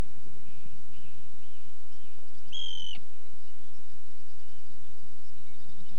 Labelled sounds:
Arctic Tern (Sterna paradisaea)
- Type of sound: flight call
- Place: Carne, Wexford, County Wexford, Ireland
- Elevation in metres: 0
- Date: 2022-04-29 07:30